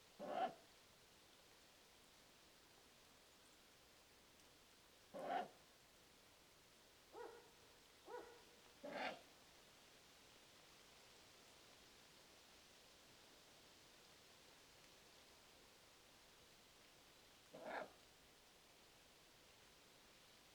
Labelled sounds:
Ural Owl (Strix uralensis)